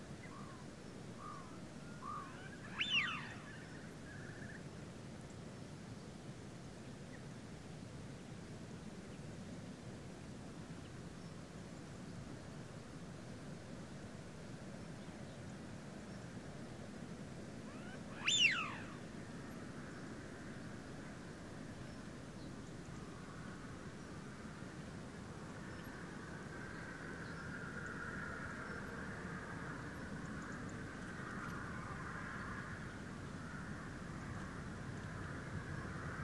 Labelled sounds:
Redwing (Turdus iliacus)
- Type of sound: nocturnal flight call